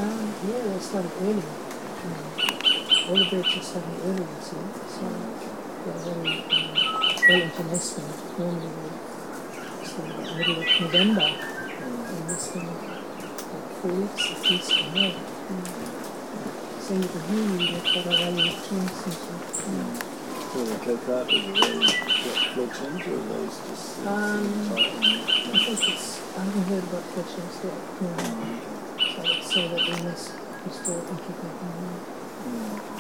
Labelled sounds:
Sacred Kingfisher (Todiramphus sanctus)
- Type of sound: call